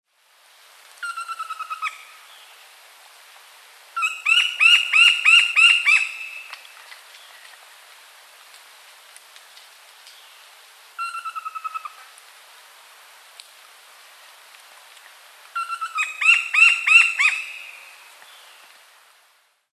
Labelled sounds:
Hjelmsvartspett (Dryocopus galeatus)
- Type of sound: song
- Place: PN do Iguazu-Pozo Preto, Parana, Brazil
- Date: 1990-08-13